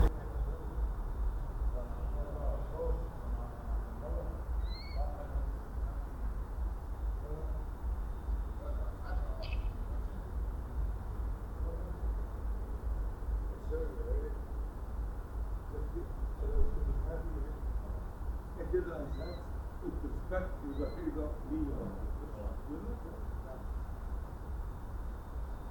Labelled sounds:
Little Grebe (Tachybaptus ruficollis)
- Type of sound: flight call, nocturnal flight call
- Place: Kortrijk, West-Vlaanderen, Vlaanderen, Belgium
- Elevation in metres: 20
- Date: 2019-10-19 23:00